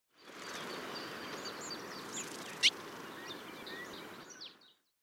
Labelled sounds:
White-throated Swallow (Hirundo albigularis)
- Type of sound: call
- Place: West Coast NP, Langebaan, Western Cape, South Africa
- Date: 2017-09-25 08:00